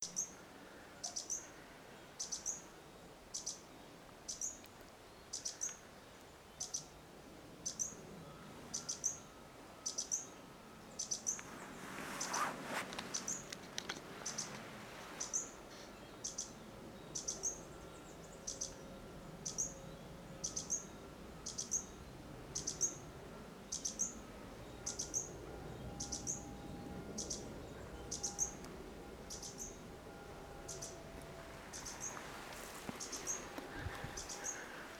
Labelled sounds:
Lesser Violetear (Colibri cyanotus)
- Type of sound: song
- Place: Mirador Cerro Verde, Santa Elena, Colombia
- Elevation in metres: 2700
- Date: 2017-10-02 09:00